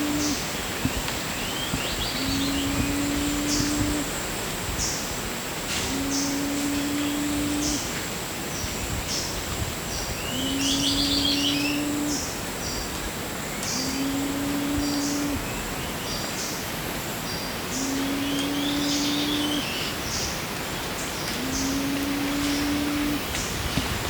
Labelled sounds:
Rufous-vented Ground Cuckoo (Neomorphus geoffroyi)
- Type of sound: song